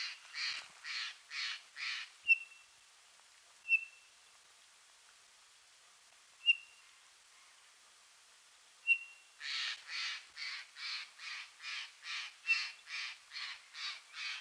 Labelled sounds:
Townsend's Solitaire (Myadestes townsendi)
- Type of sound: call